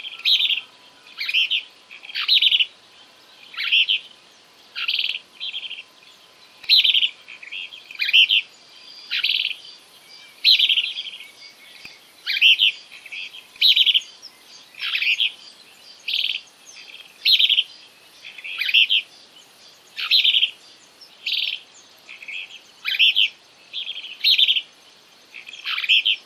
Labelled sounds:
Plain-crested Elaenia (Elaenia cristata)
- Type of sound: song